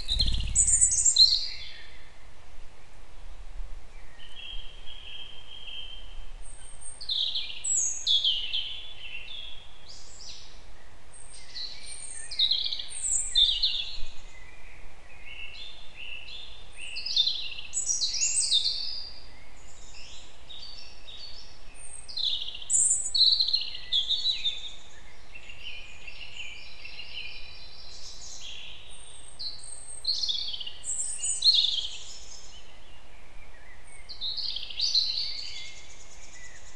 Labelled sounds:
European Robin (Erithacus rubecula)
- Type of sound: song